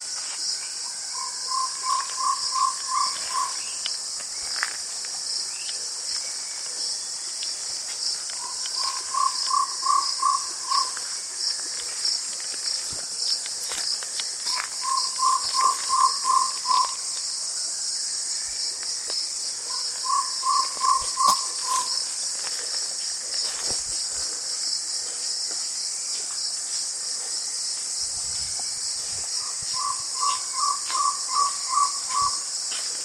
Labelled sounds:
Chestnut-backed Owlet (Glaucidium castanotum)
- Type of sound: call
- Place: Sinharaja Forest Reserve, Sri Lanka
- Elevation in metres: 650
- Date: 2014-12-16 08:00